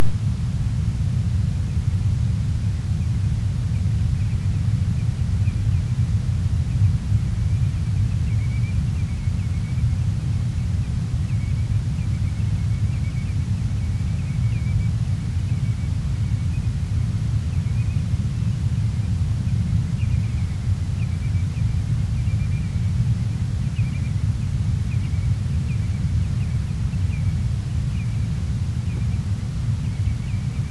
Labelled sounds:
Common Redshank (Tringa totanus)
- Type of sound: nocturnal flight call
- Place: Tory Island, County Donegal, County Donegal, Ireland
- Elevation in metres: 10
- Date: 2021-09-09 03:00